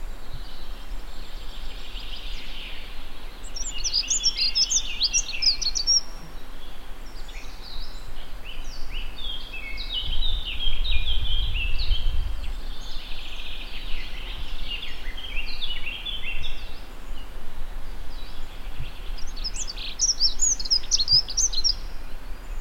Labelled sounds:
Dunnock (Prunella modularis)
- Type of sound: song